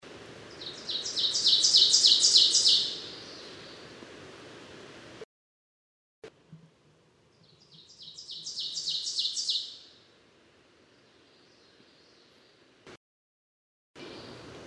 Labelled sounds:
Ovenbird (Seiurus aurocapilla)
- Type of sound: call, song
- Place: Caroline (near Brooktondale), Tompkins County, New York, United States
- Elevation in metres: 550
- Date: 2019-06-11 07:00
- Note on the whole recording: Bird Seen and followed inside a thicket